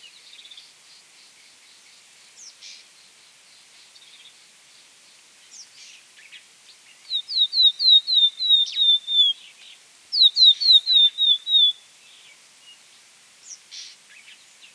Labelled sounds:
Kalahari Scrub Robin (Cercotrichas paena)
- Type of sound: song